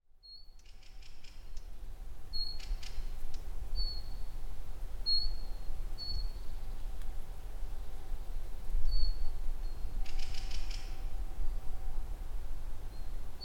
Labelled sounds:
Common Chiffchaff (Phylloscopus collybita)
- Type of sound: call
- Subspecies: tristis
- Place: Shchuchinskiy, Burabay District, Akmola Province, Kazakhstan
- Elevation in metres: 400
- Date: 2022-07-10 07:00